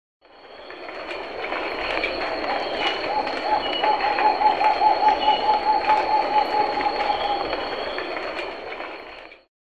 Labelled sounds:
Rufescent Screech Owl (Megascops ingens)
- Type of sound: shortsong
- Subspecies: colombianus
- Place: Nariño: La Planada, Colombia
- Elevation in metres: 1850
- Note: Moore et al. 2013: Bird Sounds of Ecuador DVD. After whistled imitation